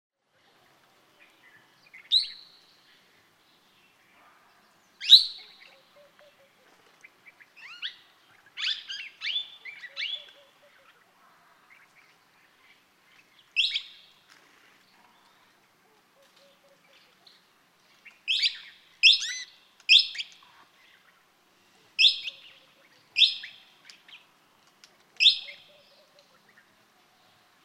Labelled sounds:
Plum-headed Parakeet (Psittacula cyanocephala)
- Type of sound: call
- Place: Kodiyat, Udaipur, Rajasthan, India
- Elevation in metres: 800
- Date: 2019-02-27 09:30